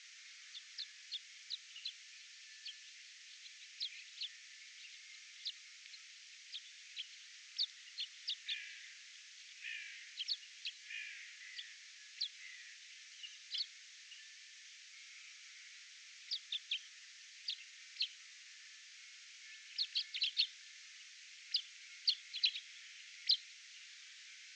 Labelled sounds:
Tawny Pipit (Anthus campestris)
- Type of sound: flight call
- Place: Albussac, Corrèze, Nouvelle-Aquitaine, France
- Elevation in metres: 500
- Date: 2021-08-26 07:53